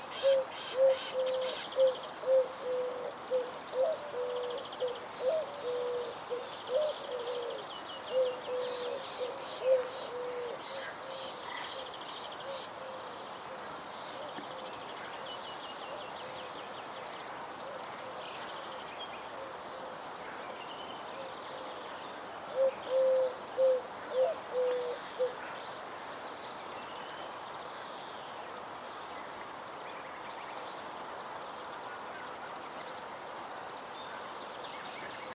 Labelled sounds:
European Serin (Serinus serinus)
- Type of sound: call